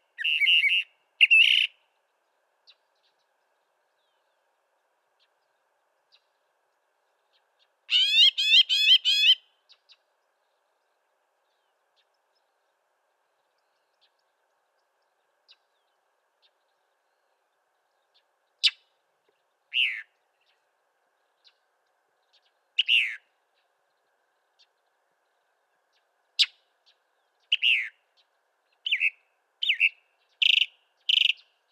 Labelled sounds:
Northern Mockingbird (Mimus polyglottos)